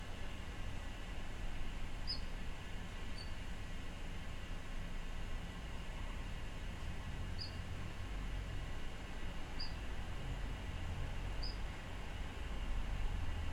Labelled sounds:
Eurasian Coot (Fulica atra)
- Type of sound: nocturnal flight call
- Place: Dunkerque, Nord, Hauts-de-France, France
- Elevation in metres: 10
- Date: 2023-02-28 05:12